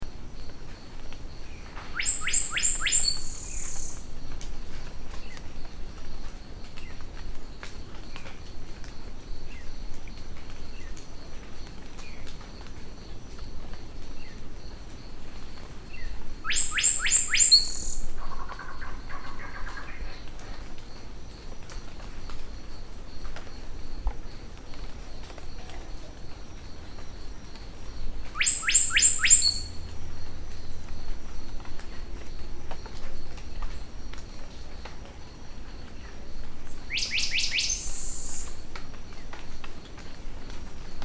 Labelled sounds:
Puerto Rican Bullfinch (Melopyrrha portoricensis)
- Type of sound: song
- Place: Cambalache State Forest, Puerto Rico
- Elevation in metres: 30
- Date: 2014-03-03 08:37
- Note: Different song phrase from XC173289. Habitat is tropical moist forest